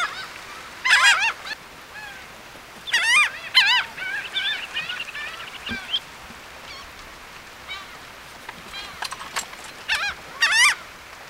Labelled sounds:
Laughing Gull (Leucophaeus atricilla)
- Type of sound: call